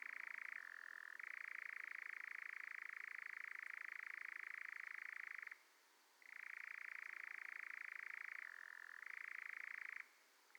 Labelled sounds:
European Nightjar (Caprimulgus europaeus)
- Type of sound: song
- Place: Fermanville, Manche, Normandie, France
- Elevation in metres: 80
- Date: 2020-05-08 22:30